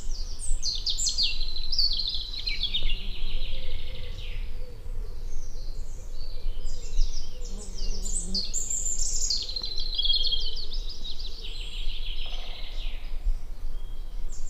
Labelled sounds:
European Robin (Erithacus rubecula)
- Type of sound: song